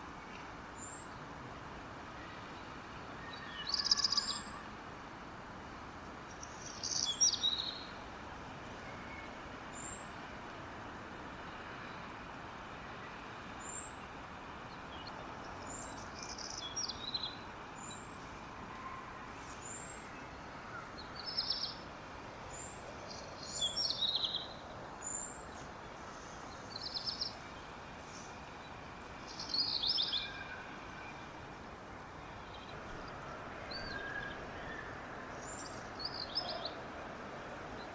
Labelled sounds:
Black Redstart (Phoenicurus ochruros)
- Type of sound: song